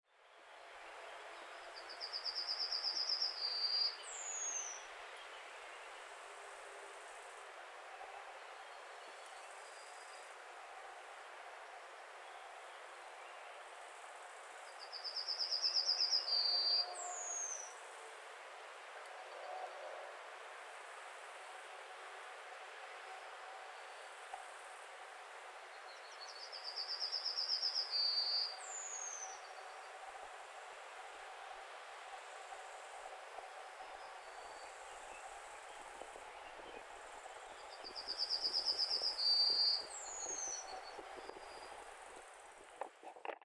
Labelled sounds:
Yellowhammer (Emberiza citrinella)
- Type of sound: song
- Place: Gmina Wiśniewo (near Kowalewo), mławski, mazowieckie, Poland
- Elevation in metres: 120
- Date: 2016-07-18 12:00